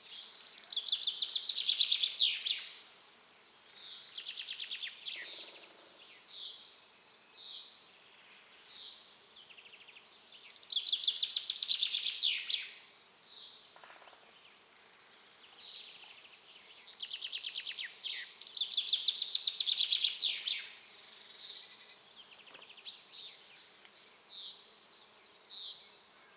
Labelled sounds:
Common Chaffinch (Fringilla coelebs)
- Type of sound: call